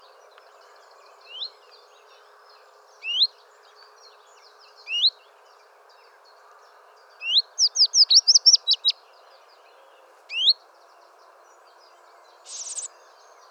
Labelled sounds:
Willow Warbler (Phylloscopus trochilus)
- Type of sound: call, song
- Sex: male
- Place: East Cambridgeshire District (near Ely), Cambridgeshire, England, United Kingdom
- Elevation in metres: 10
- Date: 2016-06-28 06:00
- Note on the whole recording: Mixed singer responding to WILWA playback. Filtered to reduce traffic noise. Bird subsequently trapped, ringed and species confirmed